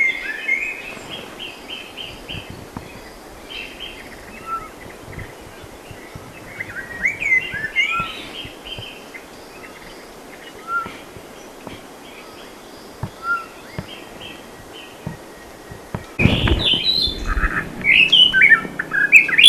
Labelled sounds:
Tanzanian Illadopsis (Illadopsis distans)
- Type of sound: song